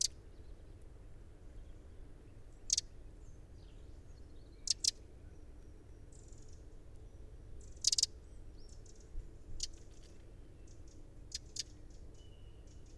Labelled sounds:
Eurasian Wren (Troglodytes troglodytes)
- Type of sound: call
- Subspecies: troglodytes
- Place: Ryedale District (near Helperthorpe), North Yorkshire, England, United Kingdom
- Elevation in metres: 80
- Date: 2019-01-12 07:41